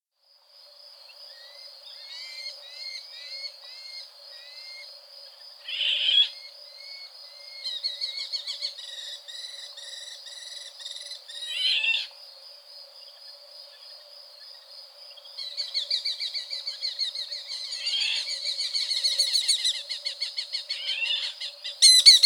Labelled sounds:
Red-footed Falcon (Falco vespertinus)
- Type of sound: call, song
- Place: Hortobágy, Balmazújvárosi, Hajdu-Bihar, Hungary
- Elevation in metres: 80
- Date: 2013-05-08 18:55
- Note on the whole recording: Breeding colony together with Corvus frugilegus in a solitary tree group within meadows and reeds. Birds had arrived just a few days earlier